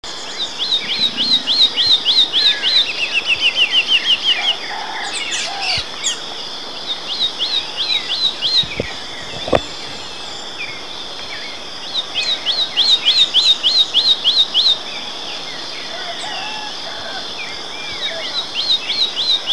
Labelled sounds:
Olivaceous Greenlet (Hylophilus olivaceus)
- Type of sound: song
- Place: near Alto Dorado, Rio San Francisco drainage, Cajamarca, Peru
- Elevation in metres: 1485